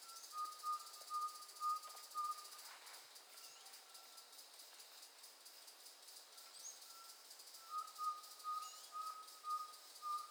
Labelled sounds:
Subtropical Pygmy Owl (Glaucidium parkeri)
- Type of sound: song